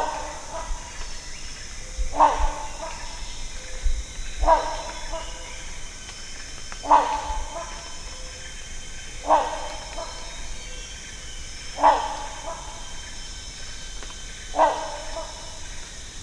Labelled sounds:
Rhinoceros Hornbill (Buceros rhinoceros)
- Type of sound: call